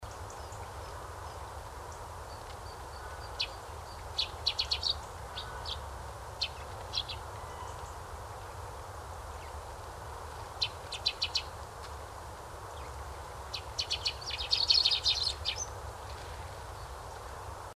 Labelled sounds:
Eurasian Tree Sparrow (Passer montanus)
- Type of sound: call
- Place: Big Waters, Northumberland, United Kingdom
- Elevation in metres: 58
- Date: 2010-11-30 12:00